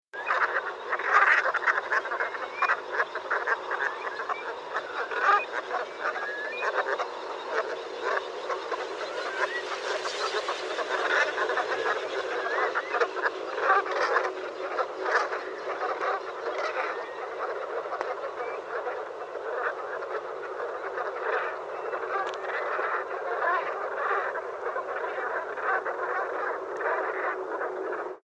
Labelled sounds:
Brant Goose (Branta bernicla)
- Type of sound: call
- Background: (Achtergrond: Wulp)
- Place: Flauwerse Inlagen, Zeeland, Netherlands
- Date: 2008-02-16 08:20
- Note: Birds in flight